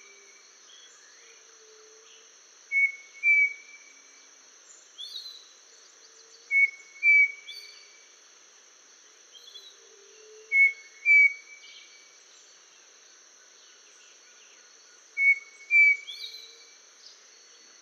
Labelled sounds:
Striped Cuckoo (Tapera naevia)
- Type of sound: song